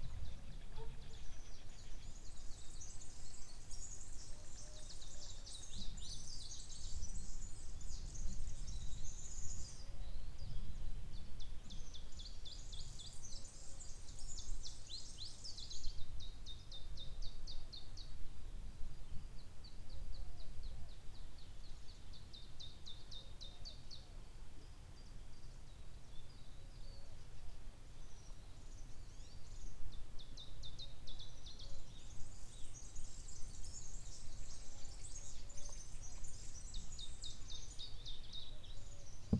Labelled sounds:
Iberian Chiffchaff (Phylloscopus ibericus)
- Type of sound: song